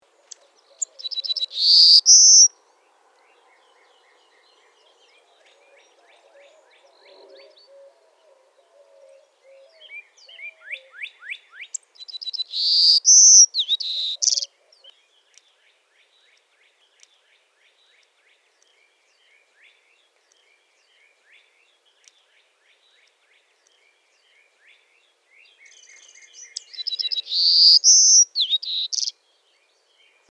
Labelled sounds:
Golden-cheeked Warbler (Setophaga chrysoparia)
- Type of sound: song
- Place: near Rocksprings, Edwards Co., Texas, United States
- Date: 2009-05-29 15:00
- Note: 'Type B' song; the first strophe on this cut is a simpler song type heard a few times